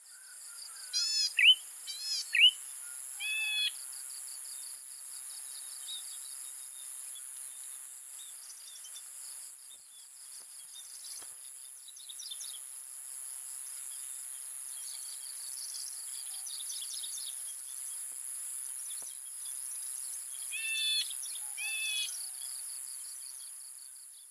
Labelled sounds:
Golden-headed Cisticola (Cisticola exilis)
- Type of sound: call, song
- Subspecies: equicaudatus
- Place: Nong Pen, Vientiane Prefecture, Laos
- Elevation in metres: 170
- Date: 2020-05-10 07:00